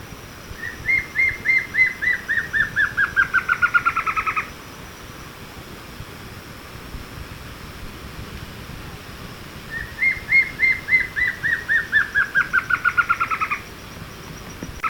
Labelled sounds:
Plain Antvireo (Dysithamnus mentalis)
- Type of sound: song